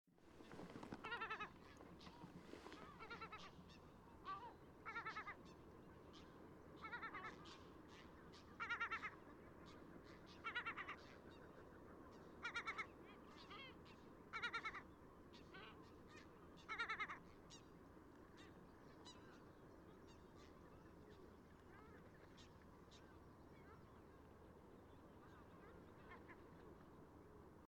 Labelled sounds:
Lesser Black-backed Gull (Larus fuscus)
- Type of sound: call
- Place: 1e Kroon's Polder, Vlieland, Netherlands
- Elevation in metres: 0
- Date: 2009-05-01 18:00
- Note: calling while settling on fresh water lake near the sea